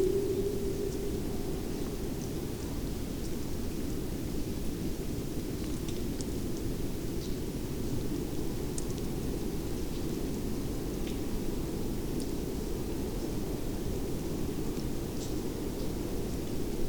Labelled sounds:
Ural Owl (Strix uralensis)
- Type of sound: alarm call